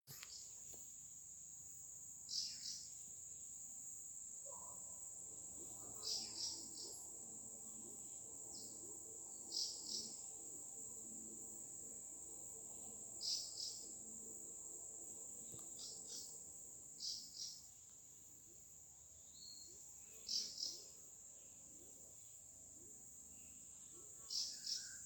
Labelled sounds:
Spectacled Monarch (Symposiachrus trivirgatus)
- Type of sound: call, lawnmower in background
- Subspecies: albiventris
- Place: Black Mountain Road, Kuranda, Australia
- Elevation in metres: 340
- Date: 2019-12-30 17:11